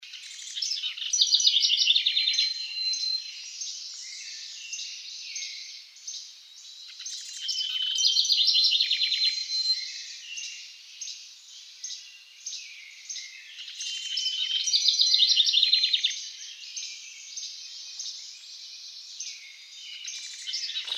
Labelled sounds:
House Wren (Troglodytes aedon)
- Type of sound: song
- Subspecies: parkmanii
- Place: Beatton Provincial Park, British Columbia, Canada
- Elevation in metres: 700
- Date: 2014-06-18 03:42
- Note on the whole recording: ID presumed; singing from mid-level; 2nd recording of this individual